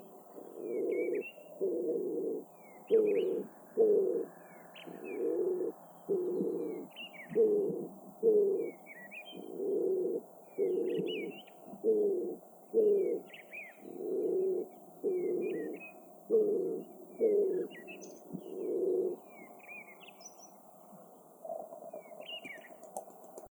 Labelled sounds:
Dusky Turtle Dove (Streptopelia lugens)
- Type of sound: call